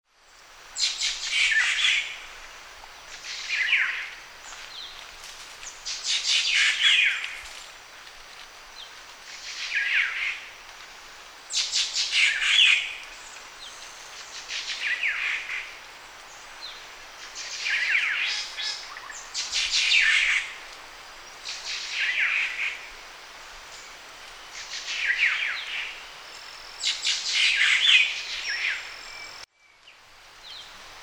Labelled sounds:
Sulawesi Drongo (Dicrurus montanus)
- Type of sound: song
- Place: Lore Lindu National Park, Sulawesi, Indonesia
- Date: 2007-09-30